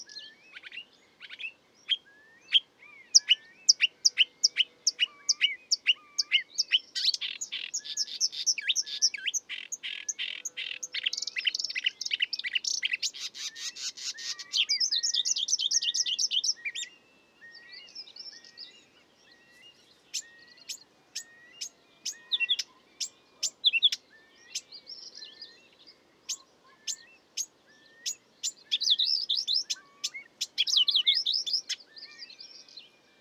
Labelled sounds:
Marsh Warbler (Acrocephalus palustris)
- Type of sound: song
- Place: Wageningen, Wageningen, Gelderland, Netherlands
- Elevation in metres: 10
- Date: 2017-06-10 06:00
- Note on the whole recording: Bird flying repeatedly from reeds to small oak tree. Same individual as XC375232